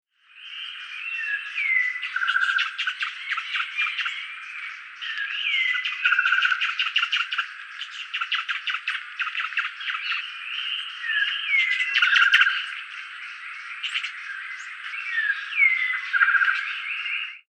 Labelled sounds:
Black-throated Wren (Pheugopedius atrogularis)
- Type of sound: song
- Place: La Selva biological station, Heredia, Costa Rica
- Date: 2010-03-13 17:00
- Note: (Background: Passerini Tanager)